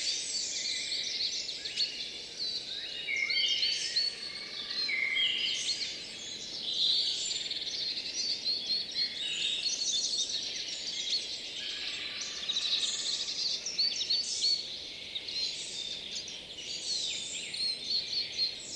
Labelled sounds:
Lesser Spotted Woodpecker (Dryobates minor)
- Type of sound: drumming